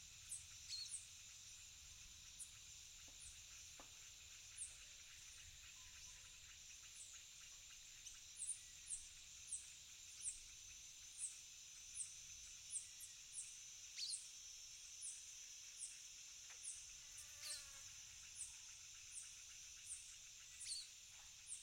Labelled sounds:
Restinga Tyrannulet (Phylloscartes kronei)
- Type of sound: call
- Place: Urussanga, Santa Catarina, Brazil
- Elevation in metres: 160
- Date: 2017-02-05 05:00